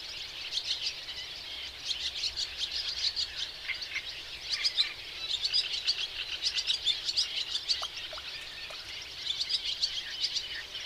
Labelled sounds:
Barn Swallow (Hirundo rustica)
- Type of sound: song